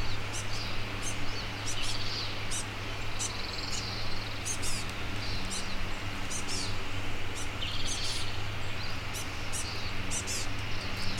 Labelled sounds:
Chestnut-backed Chickadee (Poecile rufescens)
- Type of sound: call